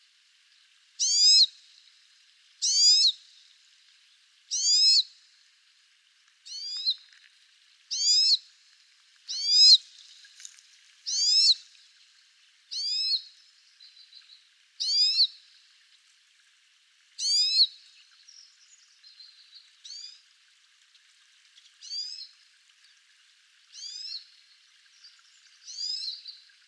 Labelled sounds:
Pine Siskin (Spinus pinus)
- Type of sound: call